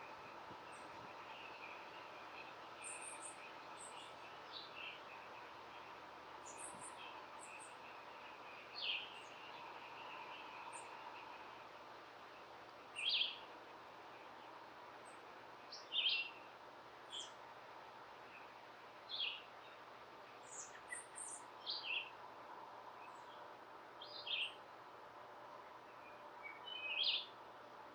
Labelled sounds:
Wood Thrush (Hylocichla mustelina)
- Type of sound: song